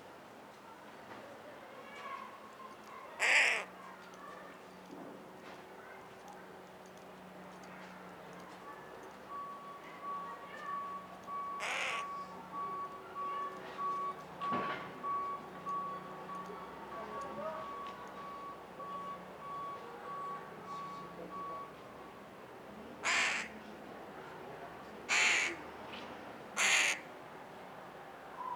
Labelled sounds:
Carrion Crow (Corvus corone)
- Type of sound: begging call